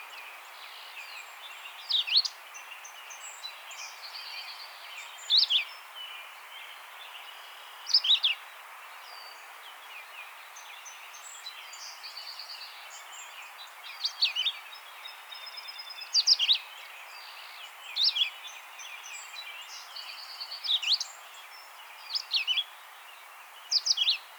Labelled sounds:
Philadelphia Vireo (Vireo philadelphicus)
- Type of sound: song